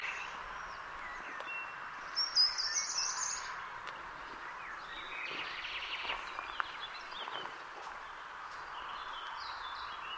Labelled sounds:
Short-toed Treecreeper (Certhia brachydactyla)
- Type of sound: song
- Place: Dombes swamp, France
- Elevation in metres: 280
- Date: 2012-05-01 13:15